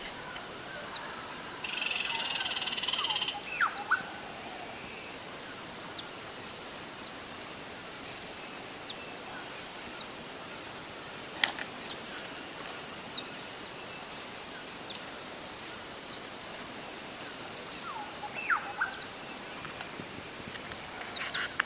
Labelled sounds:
Black-bellied Wren (Pheugopedius fasciatoventris)
- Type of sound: song
- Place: Remedios, Antioquia, Colombia
- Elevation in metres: 600
- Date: 2016-03-04 07:30
- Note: A single male foraging at uderstory on forest edge of lowland rain forest probing for insects. Recording distance was 8 meters